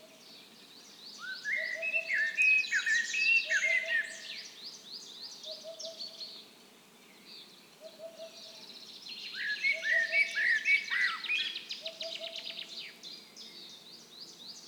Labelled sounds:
Eurasian Hoopoe (Upupa epops)